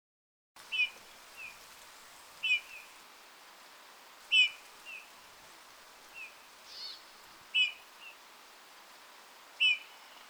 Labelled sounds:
Eurasian Bullfinch (Pyrrhula pyrrhula)
- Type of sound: call
- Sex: female
- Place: Gmina Dzierzgowo, nidzicki, warmińsko-mazurskie, Poland
- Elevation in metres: 130
- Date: 2020-10-05 09:30